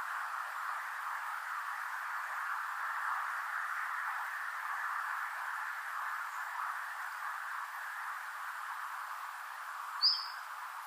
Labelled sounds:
Common Chiffchaff (Phylloscopus collybita)
- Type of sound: call